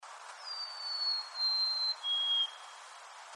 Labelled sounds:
Golden-crowned Sparrow (Zonotrichia atricapilla)
- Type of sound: song
- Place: Backside Lake, Denali National Park, Alaska, United States
- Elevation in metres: 900
- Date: 2014-06-06 02:25
- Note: A short clip with a singular song. Sparsely-vegetated talus and stream sediment near the base of Mount Church. Site was within close proximity to Backside Lake and the Ruth Glacier